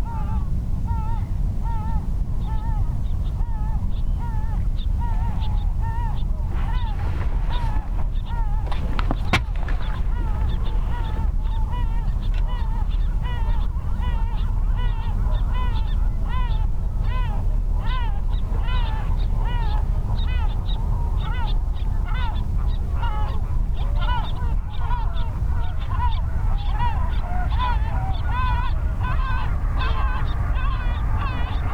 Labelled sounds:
Yellow-legged Gull (Larus michahellis)
- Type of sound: flight call